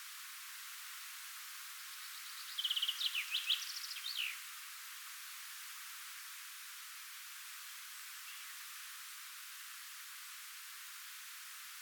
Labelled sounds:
Common Chaffinch (Fringilla coelebs)
- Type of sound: song